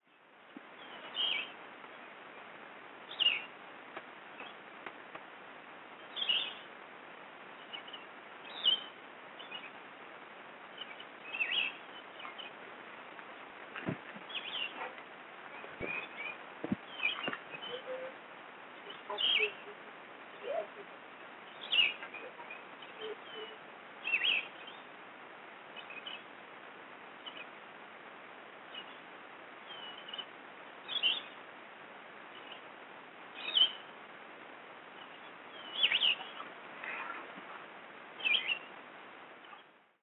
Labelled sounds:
Yellow-throated Vireo (Vireo flavifrons)
- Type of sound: song
- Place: East Fork Lake SP, Clermont County, Ohio, United States
- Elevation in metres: 220
- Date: 2019-05-03 15:35